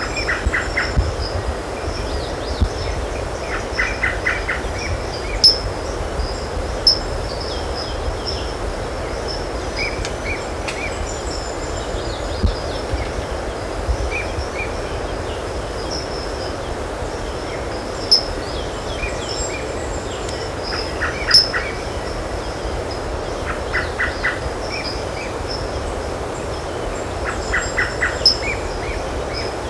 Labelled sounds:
Blackish Tapaculo (Scytalopus latrans)
- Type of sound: song